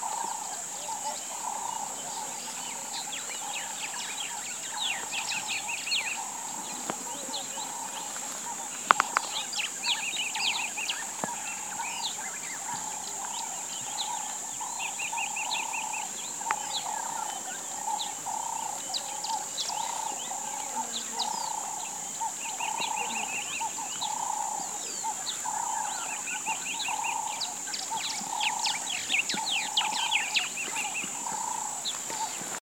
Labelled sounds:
Ring-necked Dove (Streptopelia capicola)
- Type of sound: song